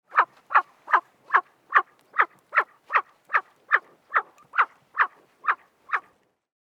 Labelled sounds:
Tibetan Snowcock (Tetraogallus tibetanus)
- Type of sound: call
- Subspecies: aquilonifer
- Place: Gangri Tokar (near Shukseb), Lasa Shi, Xizang Zizhiqu, China
- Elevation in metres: 4650
- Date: 2020-10-11 11:00
- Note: ssp. aquilonifer, per The Avifauna of Xizang, 1983